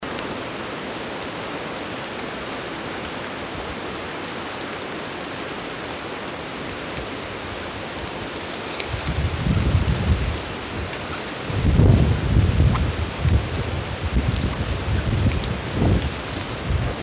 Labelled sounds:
Black-headed Hemispingus (Pseudospingus verticalis)
- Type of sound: call
- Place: Loja: páramo of Cordillera Las Lagunillas, Ecuador
- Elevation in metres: 3400
- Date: 2003-02-12